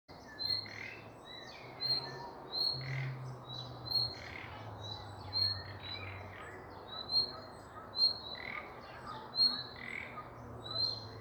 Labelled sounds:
Common Nightingale (Luscinia megarhynchos)
- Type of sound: call
- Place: Petriano, Provincia di Pesaro e Urbino, Marche, Italy
- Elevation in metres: 200
- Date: 2018-05-21 19:00